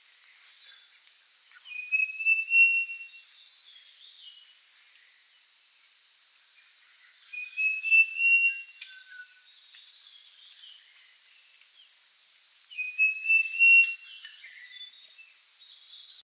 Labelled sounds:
Scaly-breasted Illadopsis (Illadopsis albipectus)
- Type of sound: song